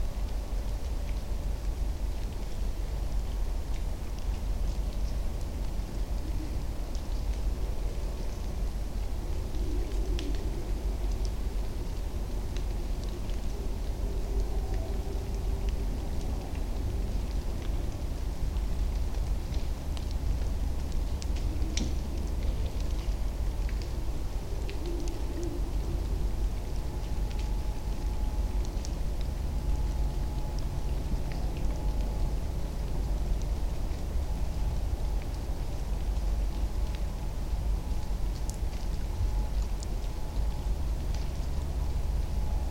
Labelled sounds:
Ural Owl (Strix uralensis)
- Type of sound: song